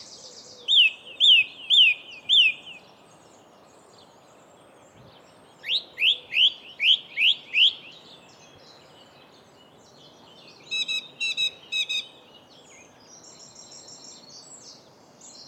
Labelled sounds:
Song Thrush (Turdus philomelos)
- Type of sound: song